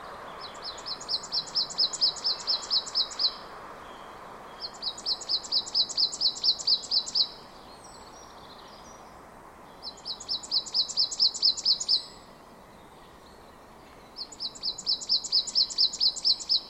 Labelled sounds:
Coal Tit (Periparus ater)
- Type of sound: song